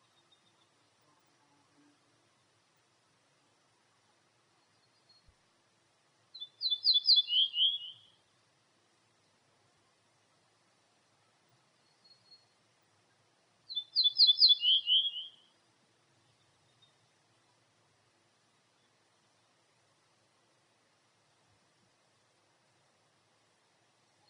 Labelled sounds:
Ortolan Bunting (Emberiza hortulana)
- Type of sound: song